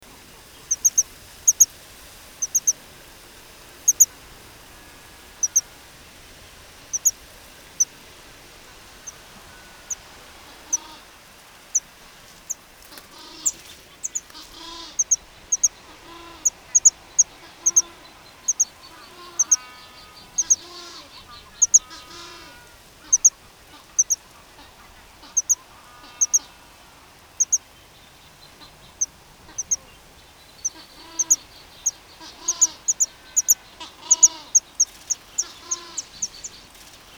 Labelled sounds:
Blackish Cinclodes (Cinclodes antarcticus)
- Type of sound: call
- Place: Carcass Island, Falkland Islands, United Kingdom
- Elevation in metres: 10
- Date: 2015-02-07 14:20
- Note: natural vocalization; calls from a bird foraging on the wrack line on a sandy beach